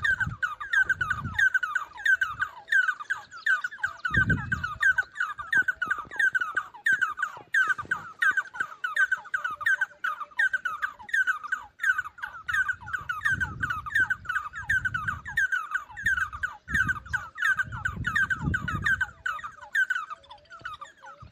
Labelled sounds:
Red-and-yellow Barbet (Trachyphonus erythrocephalus)